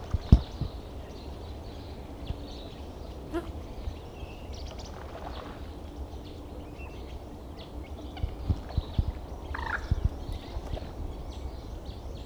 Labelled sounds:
Common Moorhen (Gallinula chloropus)
- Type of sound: alarm call
- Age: adult
- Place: dam at Popular clump, Seven Dams, Bloemfontein, Free State, South Africa
- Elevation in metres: 1400
- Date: 2023-07-16 09:00